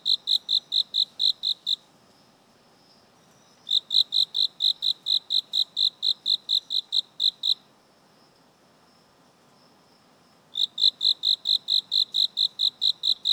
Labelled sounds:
Japanese burrowing cricket (Velarifictorus micado)
- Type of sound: calling song